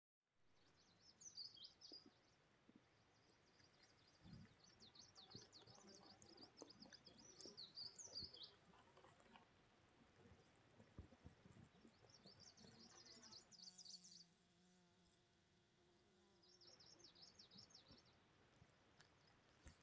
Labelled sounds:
Greenish Warbler (Phylloscopus trochiloides)
- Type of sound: song
- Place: Yushu, Qinghai, China
- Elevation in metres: 4200
- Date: 2023-06-25 08:42